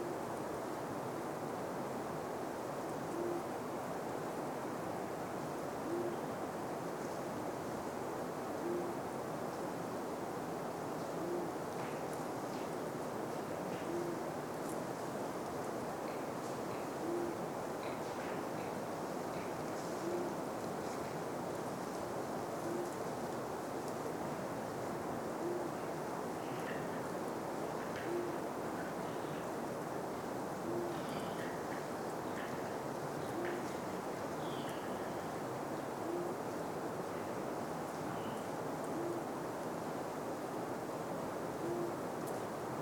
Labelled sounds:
Long-eared Owl (Asio otus)
- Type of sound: song